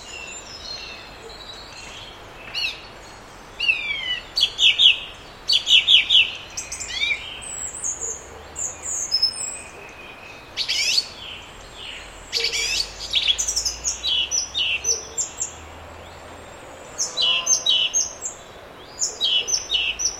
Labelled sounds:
Song Thrush (Turdus philomelos)
- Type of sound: song